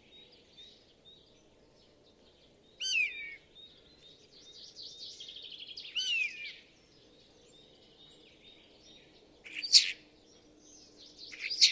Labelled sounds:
Common Starling (Sturnus vulgaris)
- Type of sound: song